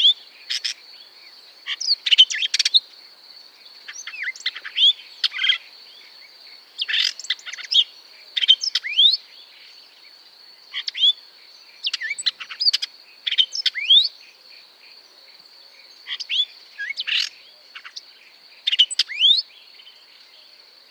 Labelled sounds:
Hooded Oriole (Icterus cucullatus)
- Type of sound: dawn song